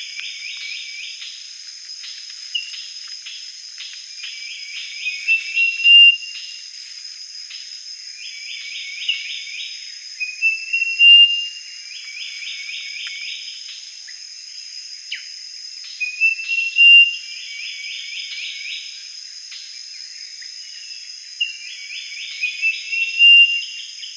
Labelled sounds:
Scaly-breasted Illadopsis (Illadopsis albipectus)
- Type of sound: song